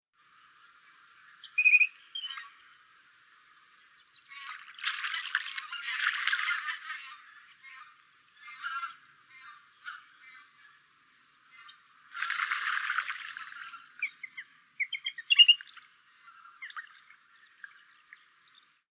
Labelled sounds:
Little Grebe (Tachybaptus ruficollis)
- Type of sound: call
- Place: Achterhaven Zeebrugge, West-Vlaanderen, Belgium
- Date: 2007-11-04 11:30